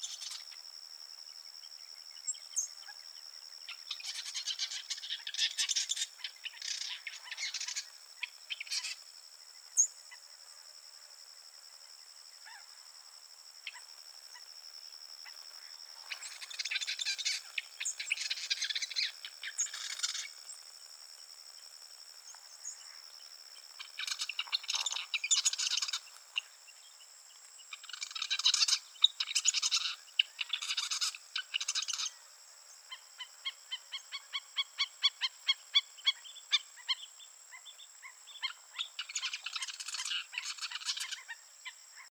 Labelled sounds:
Marsh Wren (Cistothorus palustris)
- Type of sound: subsong